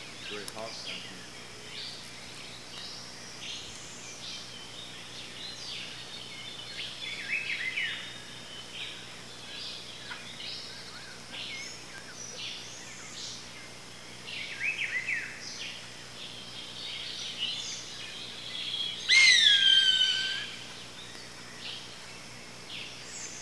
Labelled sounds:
Grey Hawk (Buteo plagiatus)
- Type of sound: call